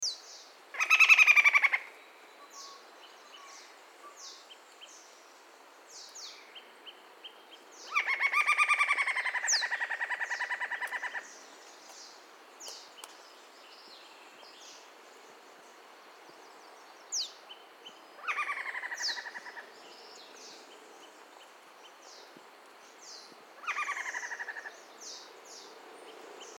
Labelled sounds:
Golden-headed Quetzal (Pharomachrus auriceps)
- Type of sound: call
- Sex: male
- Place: Oxapampa, Pasco Region, Peru
- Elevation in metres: 2100
- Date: 2013-09-24 08:20
- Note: Always a stunner. High-pass 300Hz, volume up